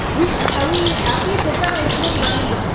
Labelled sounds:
Cetti's Warbler (Cettia cetti)
- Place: Parc départemental Georges-Valbon (near Dugny), Seine-Saint-Denis, Île-de-France, France
- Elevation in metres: 30
- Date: 2023-03-26 12:00
- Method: in the hand
- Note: Finalement l'oiseau a été confirmé comme Cettia Cetti par Ulf Elman Merci à lui